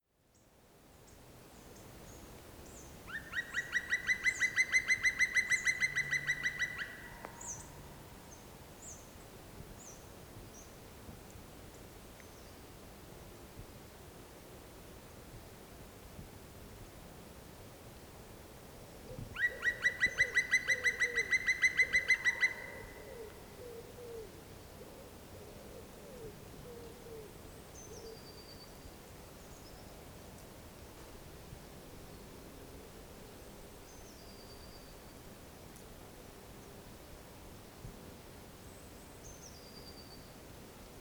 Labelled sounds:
Black Woodpecker (Dryocopus martius)
- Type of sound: song
- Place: Naturpark Stromberg-Heuchelberg, Baden-Württemberg, Germany
- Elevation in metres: 360
- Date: 2017-03-03 16:05
- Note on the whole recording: Perched in the crown of a tall deciduous tree. Mixed forest